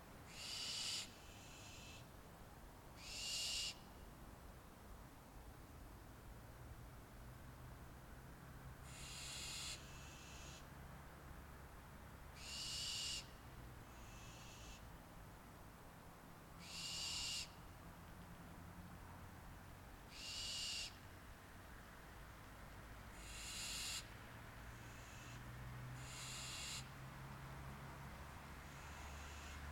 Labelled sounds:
Western Barn Owl (Tyto alba)
- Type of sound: begging call